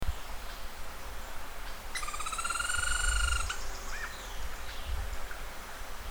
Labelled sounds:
Sepia-capped Flycatcher (Leptopogon amaurocephalus)
- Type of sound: song
- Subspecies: amaurocephalus
- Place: Forestal Belga (Cruce Caballero), San Pedro, Misiones, Argentina
- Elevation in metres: 420
- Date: 2019-10-16 10:00
- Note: BLL527-41 "AVES ARGENTINAS/AOP Inventario Fauna"